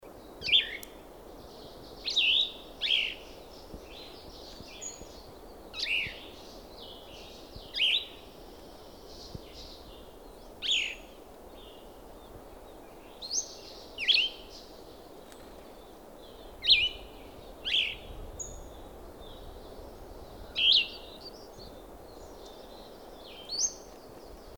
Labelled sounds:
Cassin's Vireo (Vireo cassinii)
- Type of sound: song
- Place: Observatorio area, Sierra San Pedro Martir, Baja California, Mexico
- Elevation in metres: 2500
- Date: 2006-05-10
- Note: one of multiple cuts involving a pair of bright birds resembling lucasanus, improbable on range, but not looking like nominate; this cut the fourth post-battle